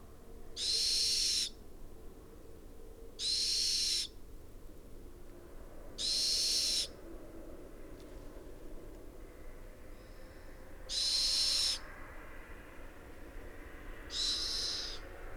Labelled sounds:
Little Owl (Athene noctua)
- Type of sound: call